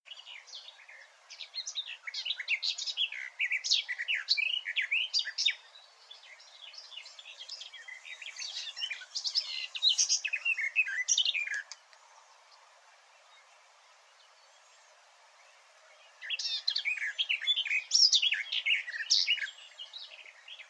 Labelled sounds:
Garden Warbler (Sylvia borin)
- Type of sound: song
- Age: adult
- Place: Ludwigsburg (near Schwieberdingen), Stuttgart, Baden-Württemberg, Germany
- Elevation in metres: 280
- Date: 2021-07-12 08:00
- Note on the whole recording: 1st male